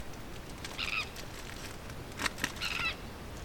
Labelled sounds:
Sandwich Tern (Thalasseus sandvicensis)
- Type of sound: flight call
- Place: Minsmere RSPB, Suffolk, United Kingdom
- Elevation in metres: 0
- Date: 2020-08-16 12:07